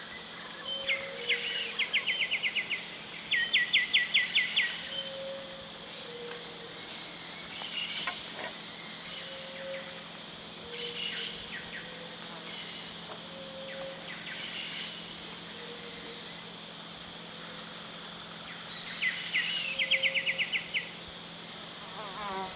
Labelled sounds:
White-winged Becard (Pachyramphus polychopterus)
- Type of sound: song
- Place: Uarini, State of Amazonas, Brazil
- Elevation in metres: 40
- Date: 2018-04-02 07:30